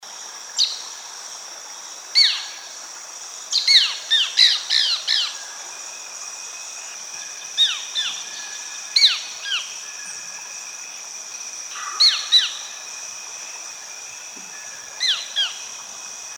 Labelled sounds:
Grey-capped Flycatcher (Myiozetetes granadensis)
- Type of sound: call
- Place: Rio Cuchichá, Parque Estadual Chandless, Manoel Urbano, Acre, Brazil
- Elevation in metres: 200
- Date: 2008-02-24 17:10
- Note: DCB 610-21